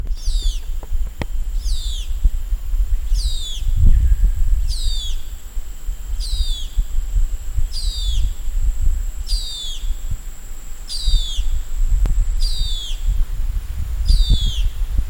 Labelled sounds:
Harpy Eagle (Harpia harpyja)
- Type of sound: call
- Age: juvenile
- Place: Rio Grande, Sierra de Imataca, Bolívar, Venezuela
- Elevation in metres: 300
- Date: 2014-08-08 10:30